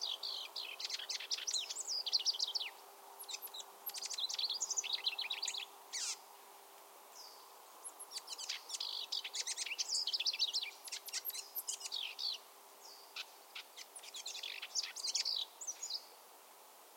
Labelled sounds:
House Wren (Troglodytes aedon)
- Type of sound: song